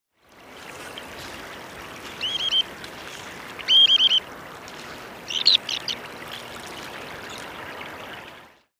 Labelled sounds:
Western Sandpiper (Calidris mauri)
- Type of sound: call, flight call
- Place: Poe Road, Salton Sea, Imperial County, California, United States
- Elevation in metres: -70
- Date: 2015-04-28 11:12
- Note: it called twice from the shore and then in flight